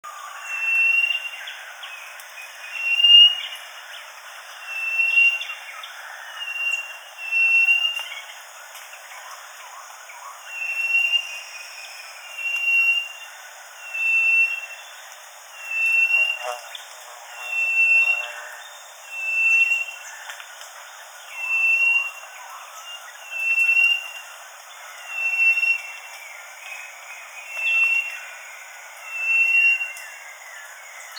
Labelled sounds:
Tawny-crowned Greenlet (Tunchiornis ochraceiceps)
- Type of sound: song
- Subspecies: rubrifrons
- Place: Pacajá, State of Pará, Brazil
- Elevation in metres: 170
- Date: 2017-07-11 07:00
- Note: In a mixed flock in terra firme forest